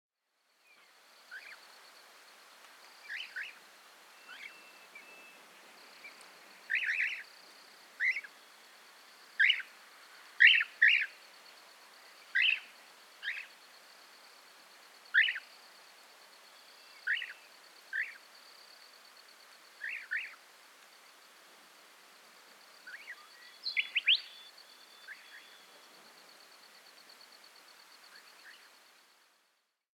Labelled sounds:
Cockatiel (Nymphicus hollandicus)
- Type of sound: call
- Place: Stud Creek, Sturt National Park, New South Wales, Australia
- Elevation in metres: 120
- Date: 2020-08-24 17:00